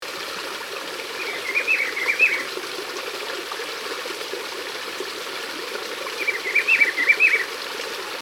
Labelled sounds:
Rufous-browed Peppershrike (Cyclarhis gujanensis)
- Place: Serra Caçador - Laurentino - Santa Catarina, Brazil
- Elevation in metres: 450
- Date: 2008-12-26 15:00